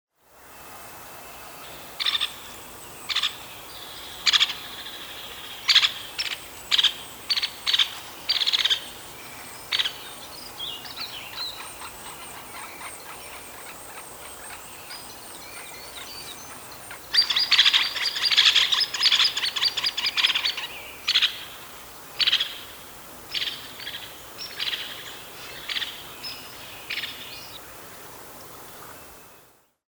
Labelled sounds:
White-headed Woodpecker (Leuconotopicus albolarvatus)
- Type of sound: call
- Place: Ellis Rd, Amador County, California, United States
- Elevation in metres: 1900
- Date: 2022-05-19 09:02